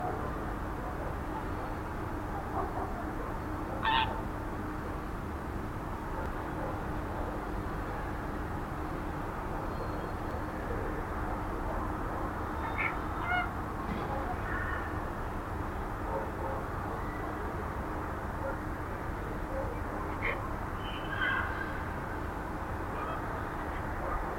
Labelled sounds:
Greater Flamingo (Phoenicopterus roseus)
- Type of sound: nocturnal flight call
- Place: Plaça Vila VNG - Catalunya, Spain
- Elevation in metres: 20
- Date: 2022-01-12 23:10